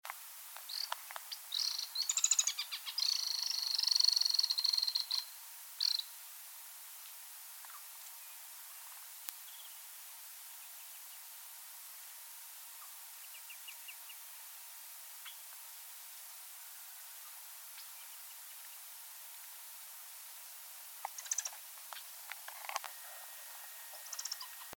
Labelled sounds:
Lark-like Brushrunner (Coryphistera alaudina)
- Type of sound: call, song
- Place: Estancia Perforacion, Santa Cruz dept., Bolivia
- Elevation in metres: 480
- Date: 2001-09-26 11:00
- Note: Natural vocalizations from a bird in short (2-3m) open chaco vegetation. Initially seen on the ground, but hopped up about 1m up when vocalizing